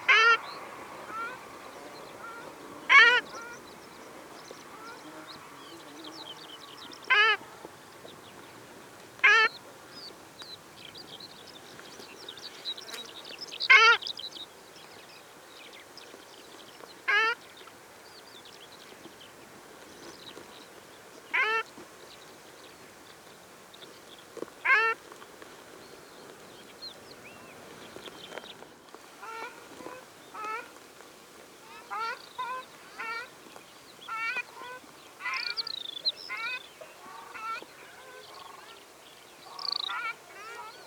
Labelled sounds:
Ruddy Shelduck (Tadorna ferruginea)
- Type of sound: flight call